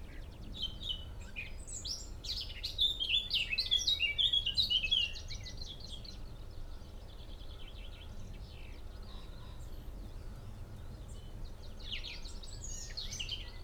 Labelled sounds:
Eurasian Blackcap (Sylvia atricapilla)
- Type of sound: song